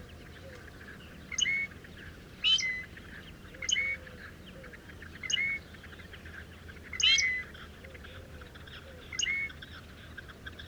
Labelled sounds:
Iberian Grey Shrike (Lanius meridionalis)
- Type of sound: call